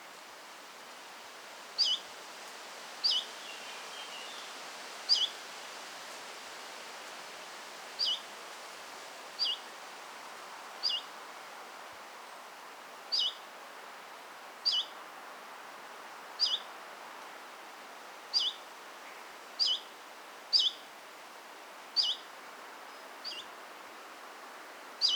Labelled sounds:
Common Chiffchaff (Phylloscopus collybita)
- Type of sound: sweeoo call